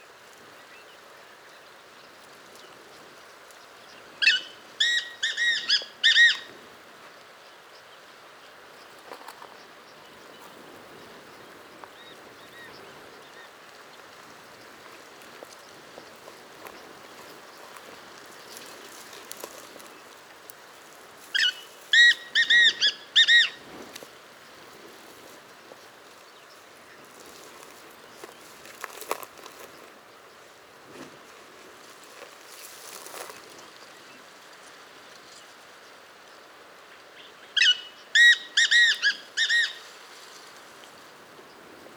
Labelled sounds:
Black Francolin (Francolinus francolinus)
- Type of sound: song